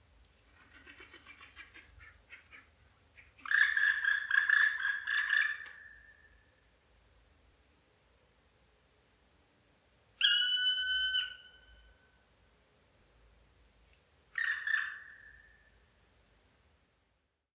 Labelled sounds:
Black Woodpecker (Dryocopus martius)